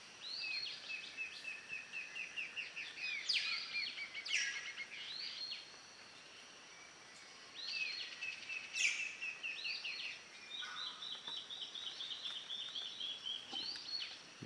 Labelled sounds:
Dot-backed Antbird (Hylophylax punctulatus)
- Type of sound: song
- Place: Trilha de águas claras - Serra dos Carajás, Pará, Brazil
- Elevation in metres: 400
- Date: 2023-09-09 6:06